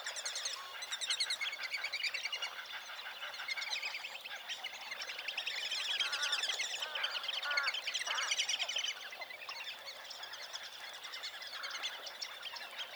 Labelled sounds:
Black-bellied Whistling Duck (Dendrocygna autumnalis)
- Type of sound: call